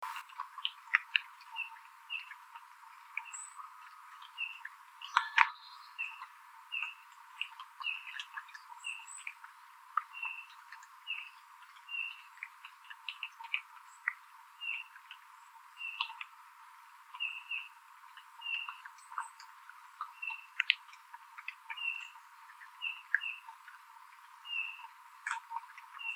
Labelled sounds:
Eurasian Bullfinch (Pyrrhula pyrrhula)
- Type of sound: call
- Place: Augsburg, Siebenbrunn-Süd north, Germany
- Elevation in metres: 500
- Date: 2017-10-02 09:00